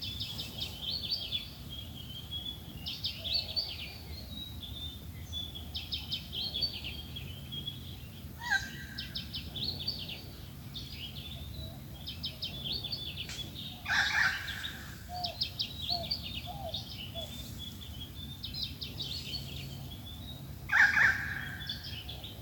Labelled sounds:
Black Butcherbird (Melloria quoyi)
- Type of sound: call
- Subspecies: spaldingi
- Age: adult
- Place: Lee Point, Darwin Municipality, Northern Territory, Australia
- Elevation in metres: 10
- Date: 2022-06-23 07:32